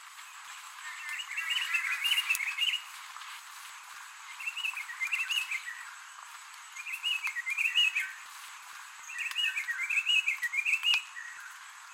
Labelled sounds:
East Coast Akalat (Sheppardia gunningi)
- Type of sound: song
- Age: adult
- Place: Cheringoma, Sofala, Mozambique
- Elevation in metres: 240
- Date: 2019-12-15 11:30
- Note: Bird calling from thick bushes on the roadside in the Coutada forests of central Mozambique in summer